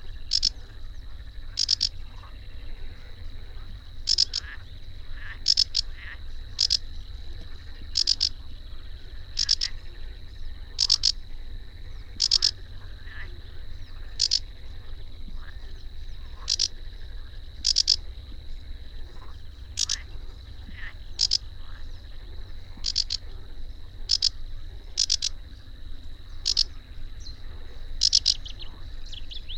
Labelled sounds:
Sedge Warbler (Acrocephalus schoenobaenus)
- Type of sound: song